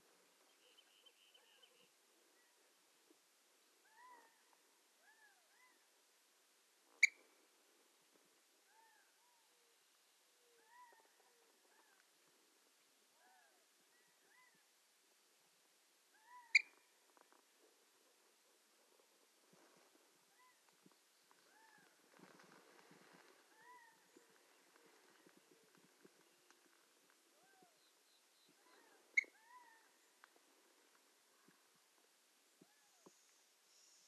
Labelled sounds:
Ash-throated Flycatcher (Myiarchus cinerascens)